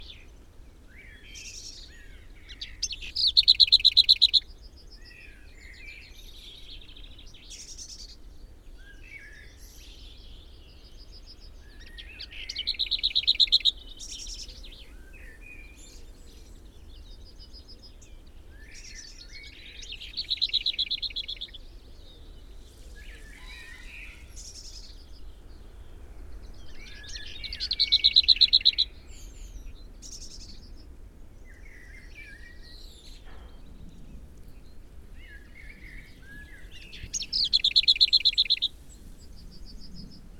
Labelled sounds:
Lesser Whitethroat (Curruca curruca)
- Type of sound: song
- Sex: male
- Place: Ryedale District (near Helperthorpe), North Yorkshire, England, United Kingdom
- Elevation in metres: 80
- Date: 2011-04-29 06:57